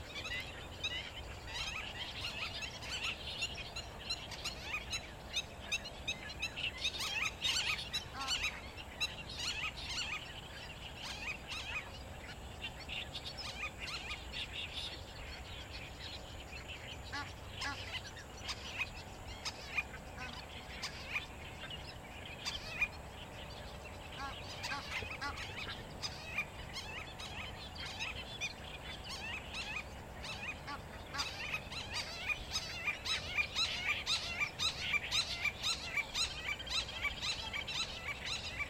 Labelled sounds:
White-tailed Lapwing (Vanellus leucurus)